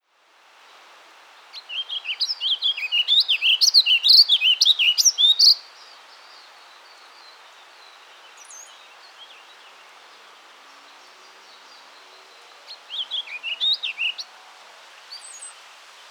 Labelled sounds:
Warbling Vireo (Vireo gilvus)
- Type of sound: song
- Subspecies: gilvus
- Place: Heritage Parkway, Okotoks, Alberta, Canada
- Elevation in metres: 1000
- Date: 2018-06-08 09:51